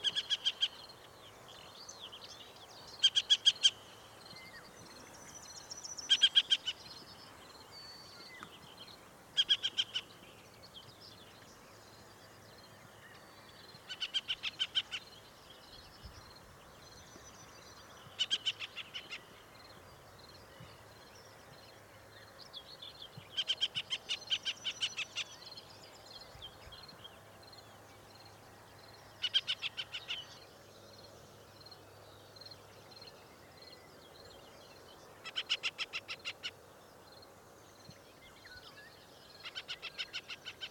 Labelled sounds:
Hen Harrier (Circus cyaneus)
- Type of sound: alarm call, call, flight call
- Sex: female
- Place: Saint-Lucien, Yvelines, Île-de-France, France
- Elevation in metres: 150
- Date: 2020-06-17 08:30